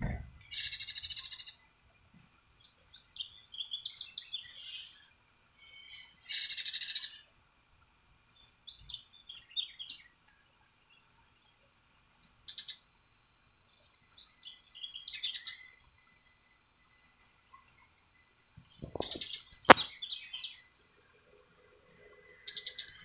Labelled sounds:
Violaceous Euphonia (Euphonia violacea)